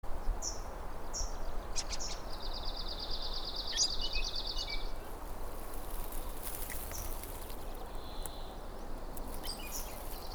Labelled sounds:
Black-throated Thrush (Turdus atrogularis)
- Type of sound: song
- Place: Noyabrsk, Gorod Noyabr'sk, Yamalo-Nenetskiy, Russian Federation
- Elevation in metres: 100
- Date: 2018-06-11 06:30